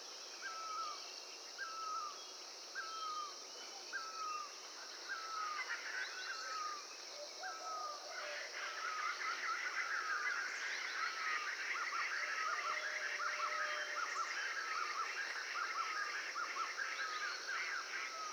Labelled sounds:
Grey Treepie (Dendrocitta formosae)
- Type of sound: call